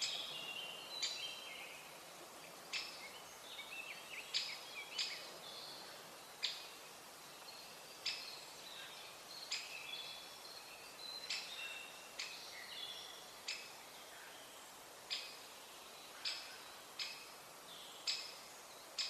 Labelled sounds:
Great Spotted Woodpecker (Dendrocopos major)
- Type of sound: call